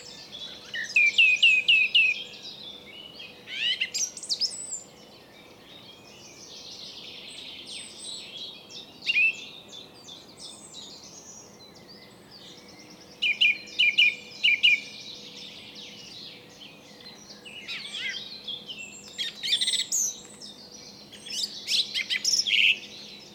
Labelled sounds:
Song Thrush (Turdus philomelos)
- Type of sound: song